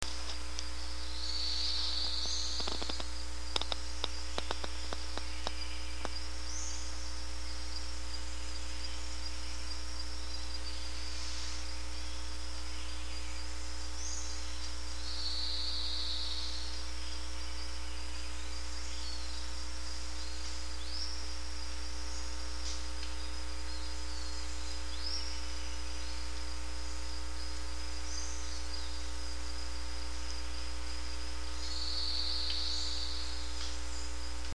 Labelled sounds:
Scalloped Antbird (Myrmoderus ruficauda)
- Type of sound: song
- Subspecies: soror
- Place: Mata do Estado, São Vicente Férrer, Pernambuco, Brazil
- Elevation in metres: 547
- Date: 2009-09-29 7:30